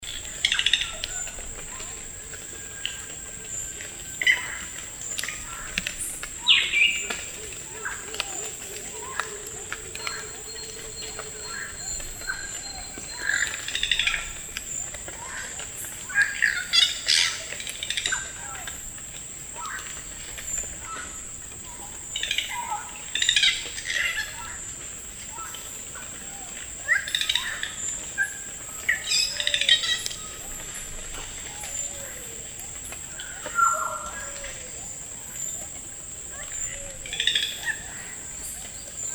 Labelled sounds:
Trumpet Manucode (Phonygammus keraudrenii)
- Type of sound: call
- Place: Kiunga Km17 on road to Tabubil, Papua New Guinea
- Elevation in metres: 70
- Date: 2007-06-25 08:45